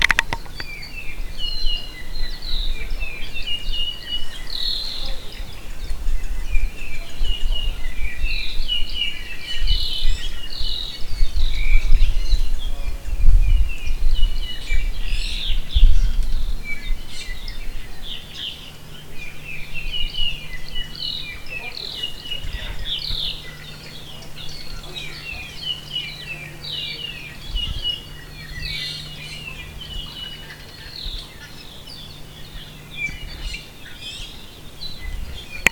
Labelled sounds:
Iiwi (Drepanis coccinea)
- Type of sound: song
- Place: Waikamoi Reserve, Haleakala, Maui Island, Hawaii, United States
- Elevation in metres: 1900
- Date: 2012-11-22 10:41
- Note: Recorded in native vegetation in the canyon at the lowest elevation covered by the Waikamoi Preserve Nature walk each Monday and Thursday. Multiple iiwis and apapanes can be heard